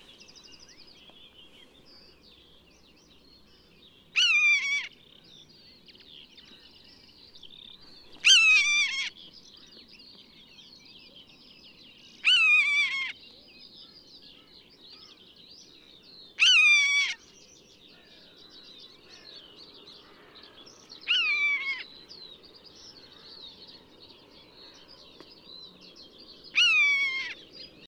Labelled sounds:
Common Buzzard (Buteo buteo)
- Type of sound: call